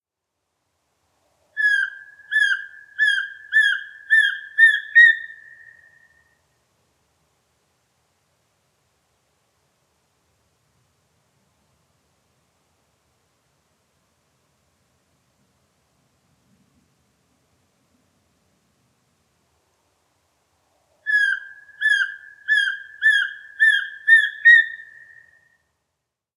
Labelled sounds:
Eurasian Pygmy Owl (Glaucidium passerinum)
- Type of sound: song
- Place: Bullmark, Umeå Municipality, Västerbotten County, Sweden
- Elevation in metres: 70
- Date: 2022-11-18 10:00